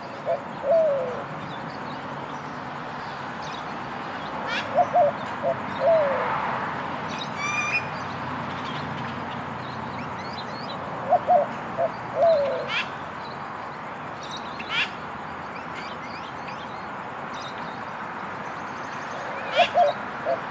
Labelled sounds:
Rosy-faced Lovebird (Agapornis roseicollis)
- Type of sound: call